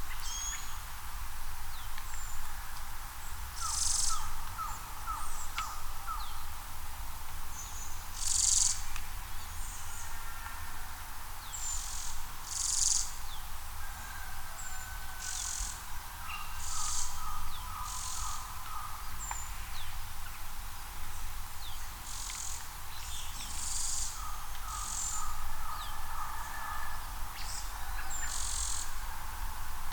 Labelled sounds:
Crescent-chested Warbler (Oreothlypis superciliosa)
- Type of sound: song